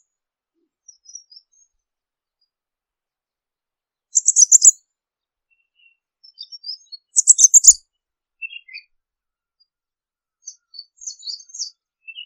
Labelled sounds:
Crimson Sunbird (Aethopyga siparaja)
- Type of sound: song